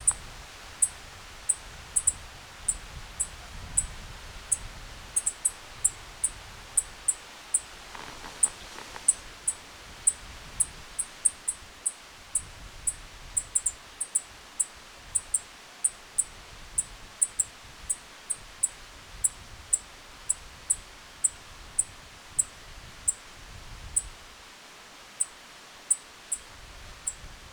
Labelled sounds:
Common Bush Tanager (Chlorospingus flavopectus)
- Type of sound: call
- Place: Antioquia, Municipio de Yarumal, Vereda Corcovado, carretera entre el Alto de Ventanas y el Cedro, Finca Villa Nueva., Colombia
- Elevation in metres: 2100
- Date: 2013-04-25 10:30
- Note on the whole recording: Ref: OHMYA 566. Dos individuos forrajeando en arbustos bajos en borde de carretera. A 4m del mic. Vocalización natural